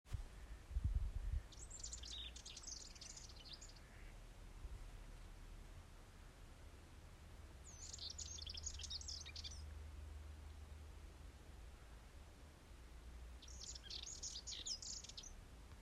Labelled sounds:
Moltoni's Warbler (Curruca subalpina)
- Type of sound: song
- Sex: male
- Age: adult
- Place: Arrondissement de Sartène (near Monacia-d'Aullène), Corse-du-Sud, Corse, France
- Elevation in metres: 0
- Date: 2023-04-20 18:35